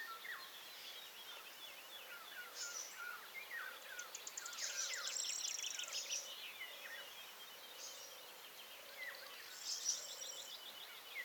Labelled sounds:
Barn Swallow (Hirundo rustica)